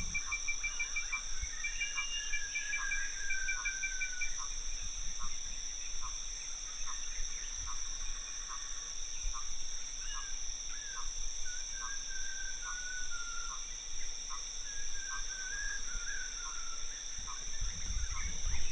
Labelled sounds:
Red-tailed Bristlebill (Bleda syndactylus)
- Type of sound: song